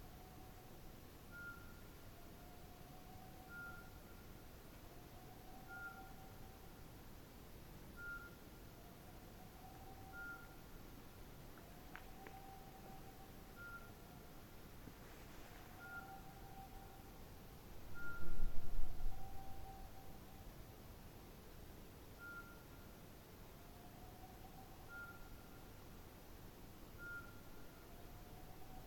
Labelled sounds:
Eurasian Pygmy Owl (Glaucidium passerinum)
- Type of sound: song